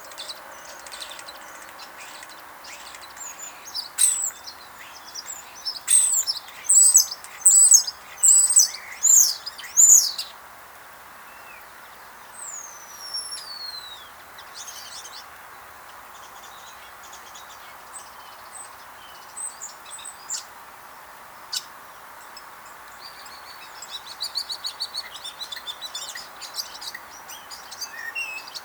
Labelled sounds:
Common Starling (Sturnus vulgaris)